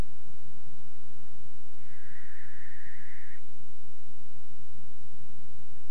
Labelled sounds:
Western Barn Owl (Tyto alba)
- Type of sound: nocturnal flight call
- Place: Tacumshane, Wexford, County Wexford, Ireland
- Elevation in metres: 0
- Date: 2022-10-08 23:30